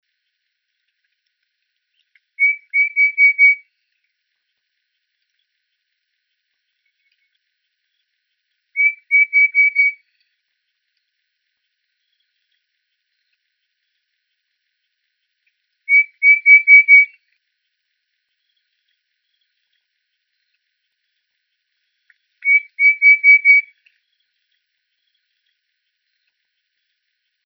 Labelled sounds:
Rufous-capped Babbler (Cyanoderma ruficeps)
- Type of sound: song
- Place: Nanling NNR, Shaoguan, Guangdong, China
- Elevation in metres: 950
- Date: 2020-06-06 15:00